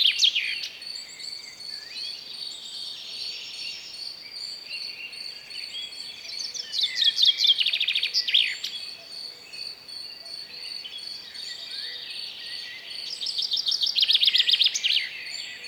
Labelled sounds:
Common Chaffinch (Fringilla coelebs)
- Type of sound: song